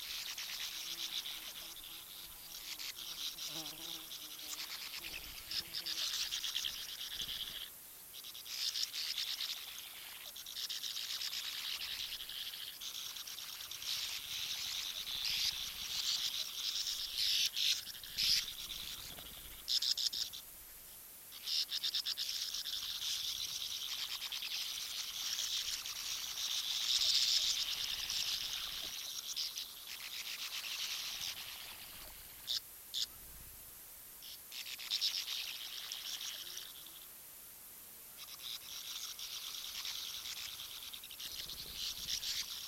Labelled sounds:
Sand Martin (Riparia riparia)